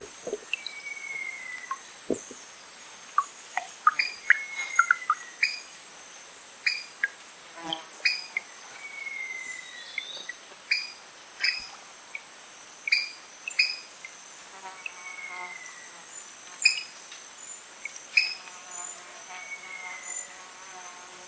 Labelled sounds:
Cinnamon Attila (Attila cinnamomeus)
- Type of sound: song
- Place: Montsinéry-Tonnegrande, Rivière des Cascades, French Guiana
- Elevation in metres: 10
- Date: 2018-11-11 06:00